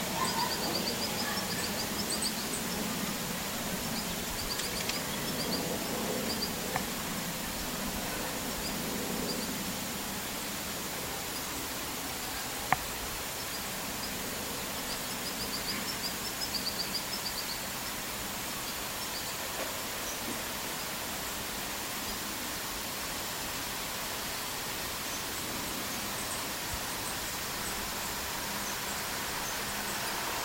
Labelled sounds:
American Goldfinch (Spinus tristis)
- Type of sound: begging call
- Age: juvenile
- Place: Croton Point Park, Croton-on-Hudson, Westchester County, New York, United States
- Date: 2015-08-12 19:30